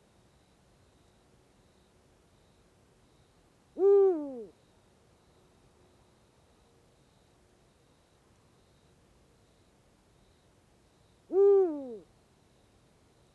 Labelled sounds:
Eurasian Eagle-Owl (Bubo bubo)
- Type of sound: song